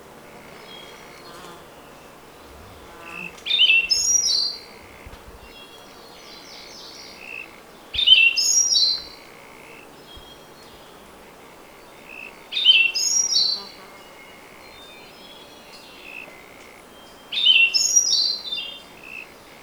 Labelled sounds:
Black-headed Nightingale-Thrush (Catharus mexicanus)
- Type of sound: song